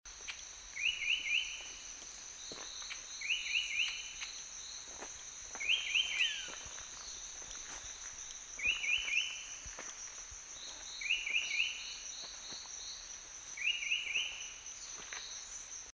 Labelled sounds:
Green Shrike-Vireo (Vireolanius pulchellus)
- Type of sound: song
- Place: Pipeline Road, Colon, Panama
- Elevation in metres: 100
- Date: 2011-09-21